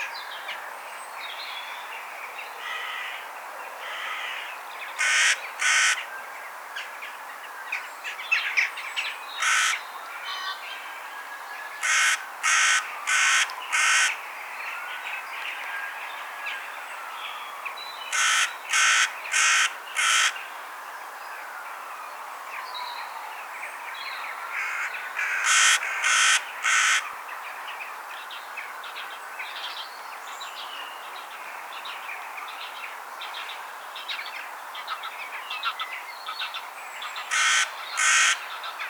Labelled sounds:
Carrion Crow (Corvus corone)
- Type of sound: call